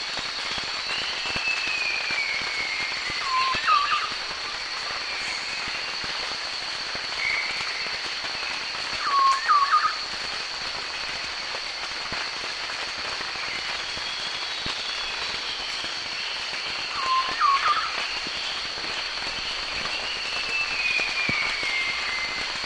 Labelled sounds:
Green Broadbill (Calyptomena viridis)
- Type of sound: song